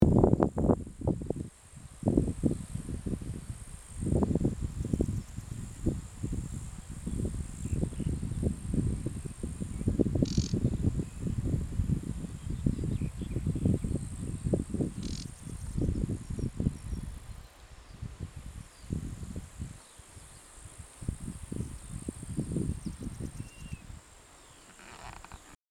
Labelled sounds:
Sedge Warbler (Acrocephalus schoenobaenus)
- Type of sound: call
- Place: Toky, Pidvolochys'kyi district, Ternopil's'ka oblast, Ukraine
- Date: 2018-06-21 19:30